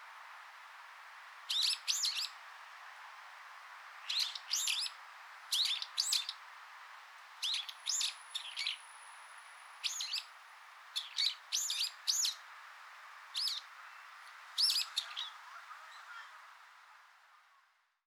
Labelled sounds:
Brown-eared Bulbul (Hypsipetes amaurotis)
- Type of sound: subsong